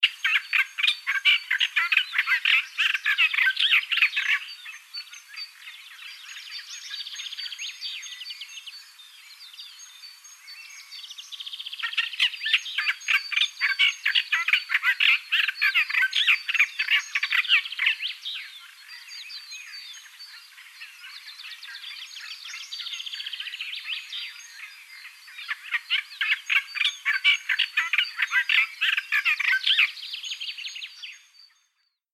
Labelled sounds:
Olive-tree Warbler (Hippolais olivetorum)
- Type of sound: song
- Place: Lesbos Prefecture, North Aegean, Egeo, Greece
- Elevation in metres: 20
- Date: 2014-04-26 07:00